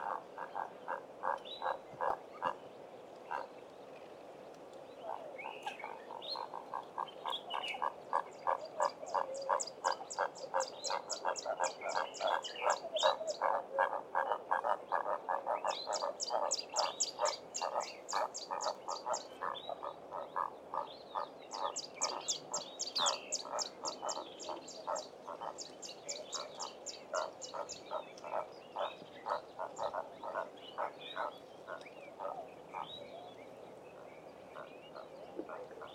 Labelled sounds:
Black-headed Heron (Ardea melanocephala)
- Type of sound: call, duet
- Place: Makana Local Municipality (near Makhanda), Western District, Eastern Cape, South Africa
- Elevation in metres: 420
- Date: 2021-07-16 11:30